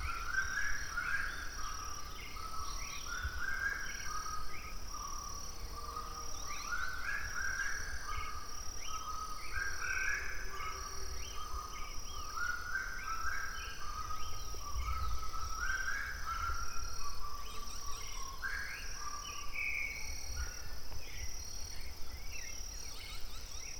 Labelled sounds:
Slaty-breasted Wood Rail (Aramides saracura)
- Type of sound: song